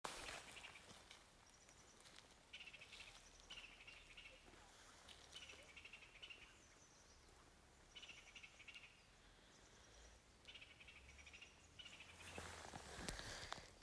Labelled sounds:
Bay Woodpecker (Blythipicus pyrrhotis)
- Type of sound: call
- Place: Bompu Camp, Eaglenest, Arunachal Pradesh, India
- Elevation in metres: 1900
- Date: 2019-03-23 15:00